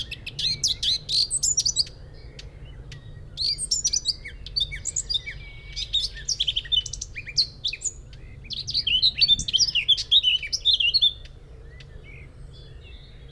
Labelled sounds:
Eurasian Blackcap (Sylvia atricapilla)
- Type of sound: song
- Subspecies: atricapilla
- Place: Ryedale District (near West Lutton), North Yorkshire, England, United Kingdom
- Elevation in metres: 100
- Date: 2018-05-05 07:18